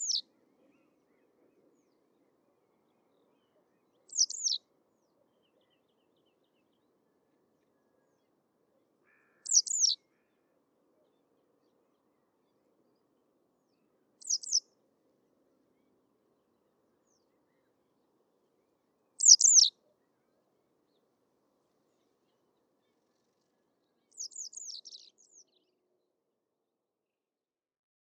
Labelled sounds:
Western Yellow Wagtail (Motacilla flava)
- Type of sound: song